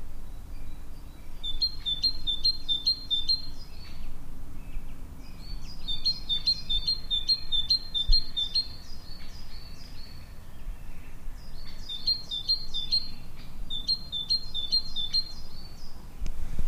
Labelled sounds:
Great Tit (Parus major)
- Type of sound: song